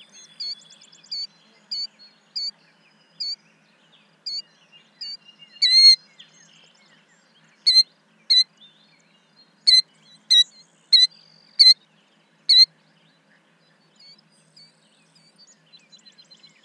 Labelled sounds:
Killdeer (Charadrius vociferus)
- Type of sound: call